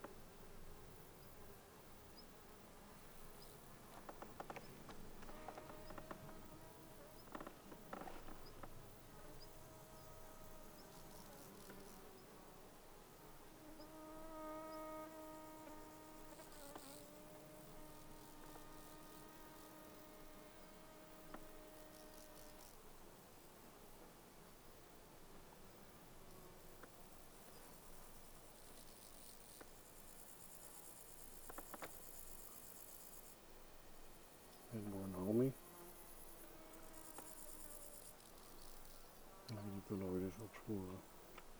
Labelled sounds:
Nymph-like Grasshopper (Chorthippus pulloides)
- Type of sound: calling song